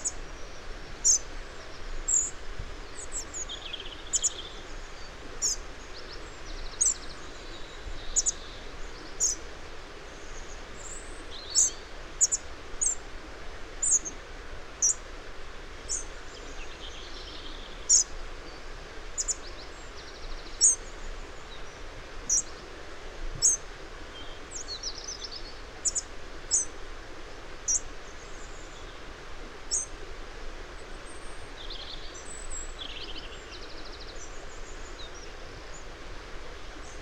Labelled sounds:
Spotted Flycatcher (Muscicapa striata)
- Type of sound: song